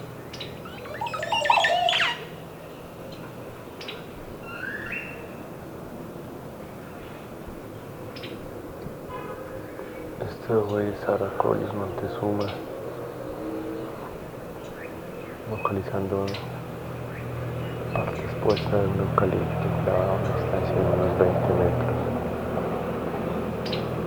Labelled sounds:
Montezuma Oropendola (Psarocolius montezuma)
- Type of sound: song